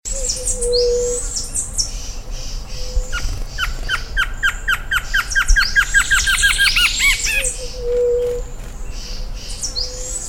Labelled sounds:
Black-crested Antshrike (Sakesphorus canadensis)
- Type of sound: call
- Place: Albania (Guajira), Colombia
- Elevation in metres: 400
- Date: 2005-06-15 08:00